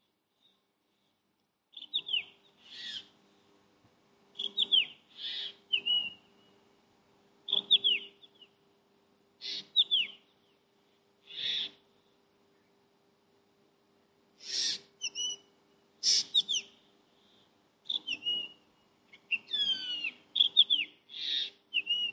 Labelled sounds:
Black Drongo (Dicrurus macrocercus)
- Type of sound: alarm call, call, song
- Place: BTPS-DEEPNAGAR-500 MW TURBINE/400KV YARD ROAD, India
- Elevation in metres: 220
- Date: 2016-08-06 18:36